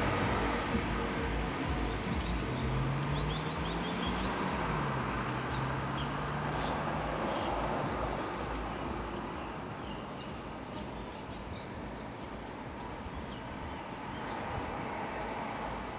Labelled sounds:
Common Myna (Acridotheres tristis)